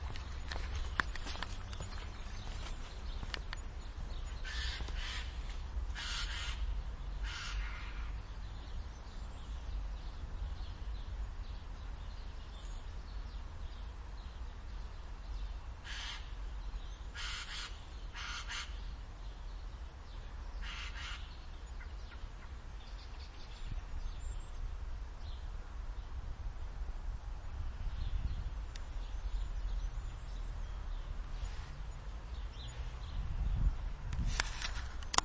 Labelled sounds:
Eurasian Jay (Garrulus glandarius)
- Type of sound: call, song
- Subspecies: glandarius
- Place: Kowalski Leszek. Usługi transportowe (near Kęty), Powiat oświęcimski, Małopolskie, Poland
- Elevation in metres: 280
- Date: 2021-02-23 14:45
- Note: Singing, the main part of the song is not included in the recording, but it consisted mimicry sounds of Buteo buteo, Corvus monedula and Pica pica